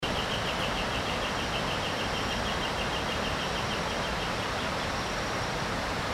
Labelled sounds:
Tawny-winged Woodcreeper (Dendrocincla anabatina)
- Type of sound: song
- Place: Parque Nacional Cerro Azul Meámbar, Honduras
- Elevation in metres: 1600
- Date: 2015-10-03 09:30